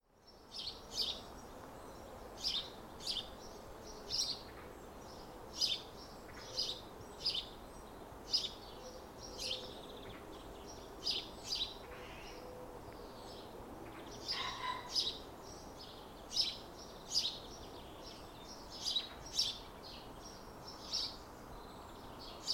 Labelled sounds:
House Sparrow (Passer domesticus)
- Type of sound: call
- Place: Great Britain (near Stonnall), Staffordshire, England, United Kingdom
- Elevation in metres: 120
- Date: 2020-07-15 08:00
- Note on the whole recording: Several calling from rural garden